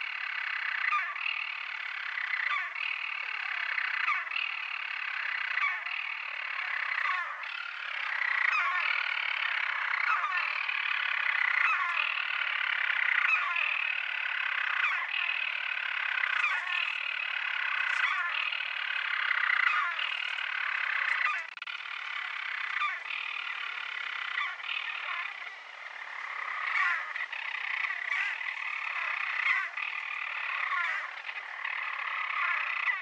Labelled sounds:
European Storm Petrel (Hydrobates pelagicus)